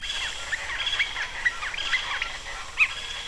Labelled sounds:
Sclater's Wren (Campylorhynchus humilis)
- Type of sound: song
- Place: Zipolite, Oaxaca, Mexico
- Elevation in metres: 0
- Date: 2001-03-15 07:00
- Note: ID certainty 100%. (Archiv. tape 123 side A track 2 seq. A)